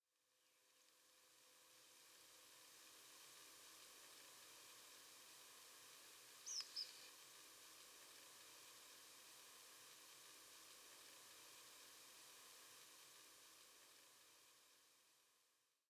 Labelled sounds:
Tree Pipit (Anthus trivialis)
- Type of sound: nocturnal flight call
- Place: Bodegraven, Bodegraven-Reeuwijk, Zuid-Holland, Netherlands
- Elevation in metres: 0
- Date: 2022-09-20 00:12